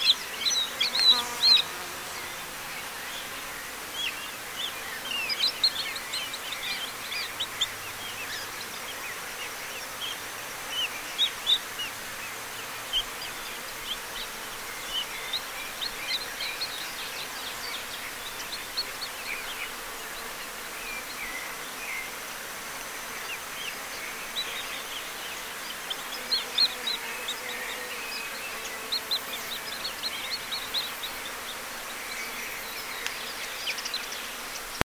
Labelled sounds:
Biscutate Swift (Streptoprocne biscutata)
- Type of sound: flight call